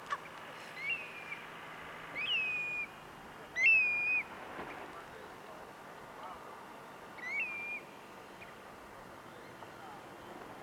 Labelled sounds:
Grey Plover (Pluvialis squatarola)
- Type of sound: call
- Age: adult
- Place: Dahab, South Sinai Governorate, Lagoon and surrounding wasteland, Egypt
- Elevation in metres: 10
- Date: 2024-03-06 17:24
- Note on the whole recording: An every evening sound at the lagoon at this time